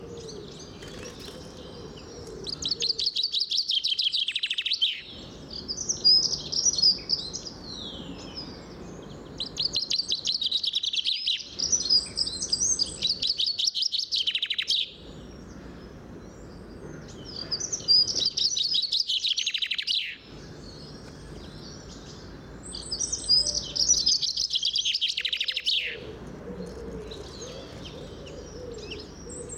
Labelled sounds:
Common Chaffinch (Fringilla coelebs)
- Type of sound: call, song
- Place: Ireland (near Cobh), Cork, County Cork, Ireland
- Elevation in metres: 30
- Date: 2021-02-27 09:00